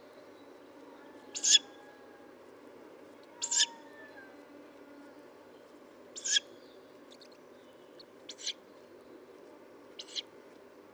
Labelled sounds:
Ural Owl (Strix uralensis)